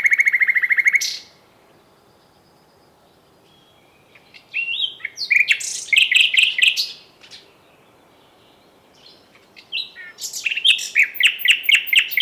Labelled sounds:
Common Nightingale (Luscinia megarhynchos)
- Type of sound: song